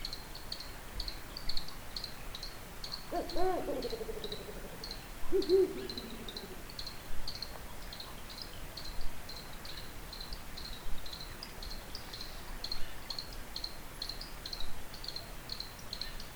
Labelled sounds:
Lesser Horned Owl (Bubo magellanicus)
- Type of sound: song